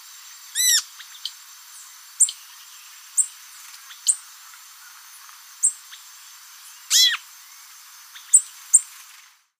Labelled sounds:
Violaceous Euphonia (Euphonia violacea)
- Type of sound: call, flight call
- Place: Reserva Ecológica de Guapi Açu (REGUA), RJ, Brazil
- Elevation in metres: 30
- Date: 2015-10-23 11:00